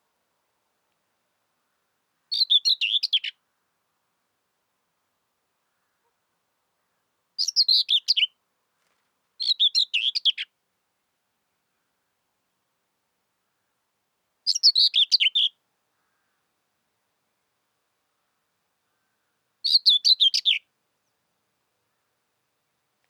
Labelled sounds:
Common Whitethroat (Curruca communis)
- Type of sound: song